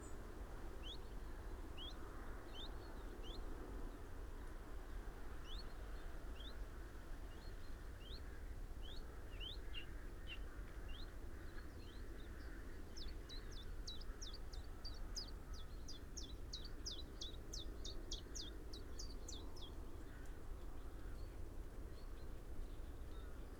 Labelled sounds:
Common Chiffchaff (Phylloscopus collybita)
- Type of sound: call, song
- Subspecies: collybita
- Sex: male
- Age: adult
- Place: Ryedale District, (near West Lutton), North Yorkshire, England, United Kingdom
- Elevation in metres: 100
- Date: 2020-09-30 07:25
- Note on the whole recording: Chiffchaff call ... song ... dpa 4060s in parabolic to MixPre3 ... not edited ... background noise ... at least two birds present